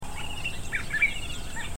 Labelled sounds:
Dark-capped Bulbul (Pycnonotus tricolor)
- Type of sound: song
- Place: Ezemvelo NR Gauteng, South Africa
- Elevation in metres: 800
- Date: 2008-12-06 09:00